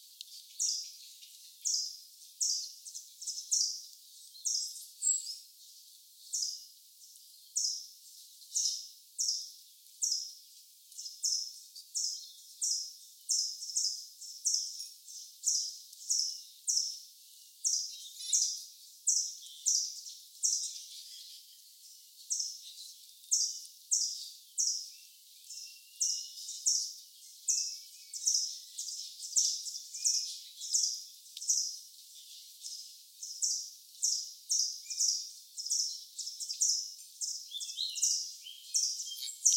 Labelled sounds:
Red Fody (Foudia madagascariensis)
- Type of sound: call
- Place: Antananarivo, Antananarivo Atsimondrano, Antananarivo, Madagascar
- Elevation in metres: 1200
- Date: 2015-11-11 08:00